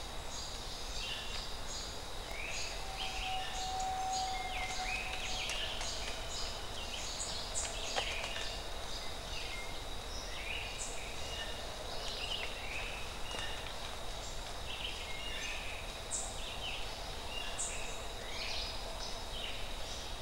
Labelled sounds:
Slaty-breasted Tinamou (Crypturellus boucardi)
- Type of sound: song